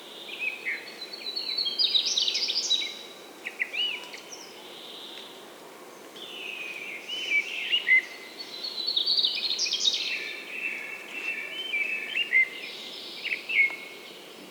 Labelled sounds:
Mugimaki Flycatcher (Ficedula mugimaki)
- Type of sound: song
- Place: Road to Teplie Ozera, Irkutsk Oblast, Russian Federation
- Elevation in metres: 480
- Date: 2019-06-20 05:00